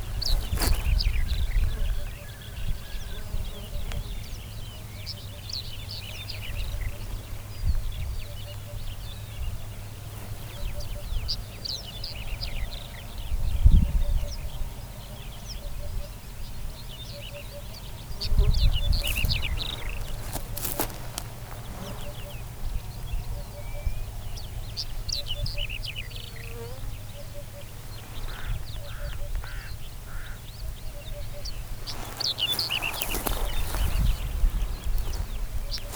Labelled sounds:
Red-headed Bunting (Emberiza bruniceps)
- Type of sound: song